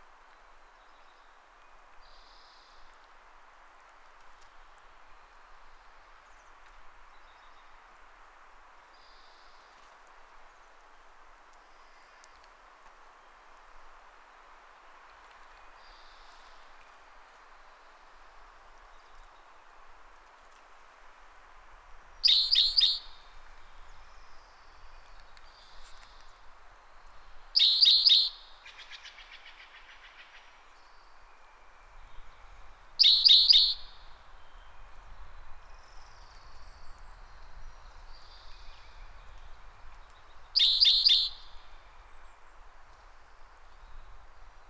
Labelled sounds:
Spotted Towhee (Pipilo maculatus)
- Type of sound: song